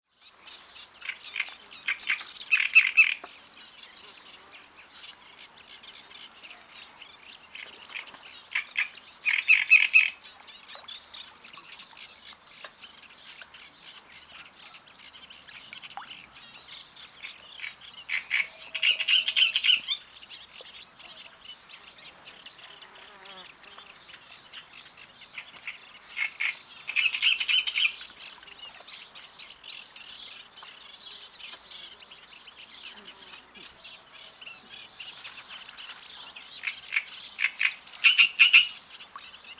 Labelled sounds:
Great Reed Warbler (Acrocephalus arundinaceus)
- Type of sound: song
- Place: PO de Arrocampo, Saucedilla, Extremadura, Spain
- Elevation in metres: 260
- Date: 2017-05-02 15:00